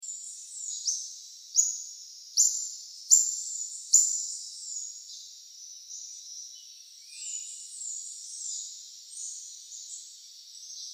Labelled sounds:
Yellow-olive Flatbill (Tolmomyias sulphurescens)
- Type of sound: song
- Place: Universidad de Ibagué, Ibagué, Tolima, Colombia
- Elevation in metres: 1100
- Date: 2016-01-14 07:40